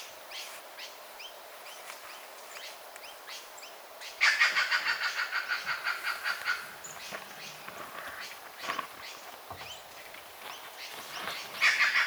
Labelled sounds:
Stork-billed Kingfisher (Pelargopsis capensis)
- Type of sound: call